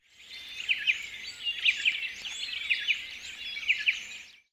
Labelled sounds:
Striated Pardalote (Pardalotus striatus)
- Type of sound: song
- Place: Hillston, New South Wales, Australia
- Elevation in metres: 120
- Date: 2013-10-11 10:00